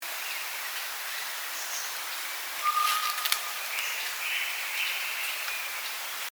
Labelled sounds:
Solitary Tinamou (Tinamus solitarius)
- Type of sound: call
- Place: Red Trail, Reserva Ecologica Guapiaçu, RJ, Brazil
- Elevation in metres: 900
- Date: 2017-11-12 12:00